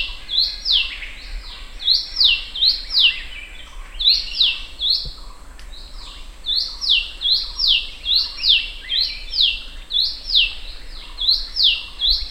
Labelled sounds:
Buff-breasted Babbler (Pellorneum tickelli)